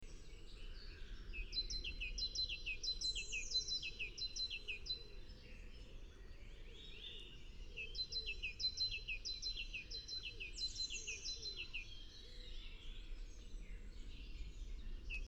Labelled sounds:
Great Tit (Parus major)
- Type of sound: song
- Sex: male
- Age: adult
- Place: Caylus, Tarn-et-Garonne, Occitanie, France
- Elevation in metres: 300
- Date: 2018-05-06 10:00